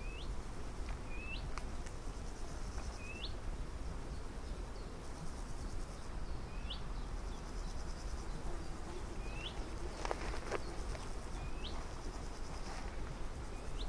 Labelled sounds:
Willow Warbler (Phylloscopus trochilus)
- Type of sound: call